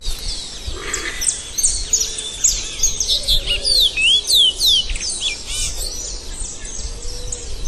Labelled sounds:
Variable Oriole (Icterus pyrrhopterus)
- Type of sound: song
- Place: Arroyo Mataojo -Salto, Uruguay
- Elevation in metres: 140